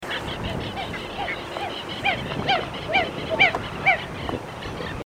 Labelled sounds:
Red-gartered Coot (Fulica armillata)
- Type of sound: call
- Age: adult
- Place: Laguna Nimez, Calafate, Santa Cruz, Argentina., Argentina
- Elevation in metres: 180
- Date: 2020-01-12 11:00